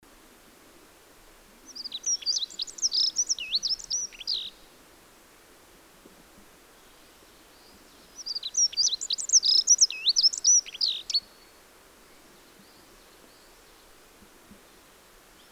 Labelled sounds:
Dunnock (Prunella modularis)
- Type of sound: flight call, song
- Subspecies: modularis
- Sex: male
- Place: Roztoki, Tarnawa Niżna, Poland
- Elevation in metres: 850
- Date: 2011-04-02 8:00
- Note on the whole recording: Second bird in the background